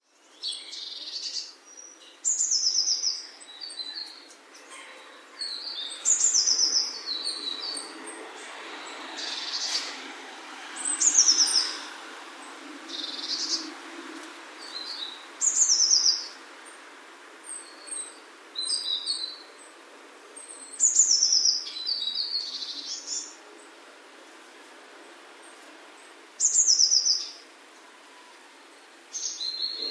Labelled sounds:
Great Tit (Parus major)
- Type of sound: call, song
- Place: Villeurbanne, Rhône, Auvergne-Rhône-Alpes, France
- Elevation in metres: 180
- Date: 2016-09-23 10:00